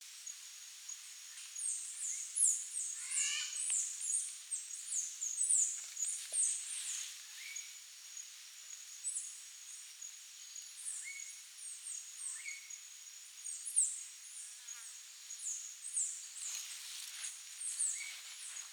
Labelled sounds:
Orangequit (Euneornis campestris)
- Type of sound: song
- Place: Ecclesdown Road, Portland Parish, Jamaica
- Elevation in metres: 140
- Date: 2018-07-13 12:45
- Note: Recording filtered